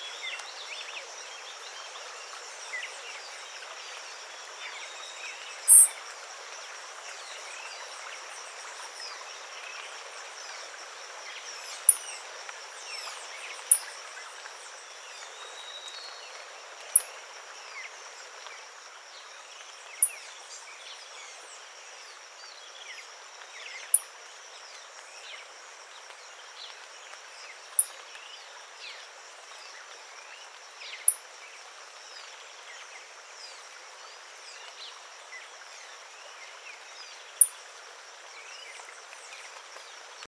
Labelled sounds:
Black-capped Sparrow (Arremon abeillei)
- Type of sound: call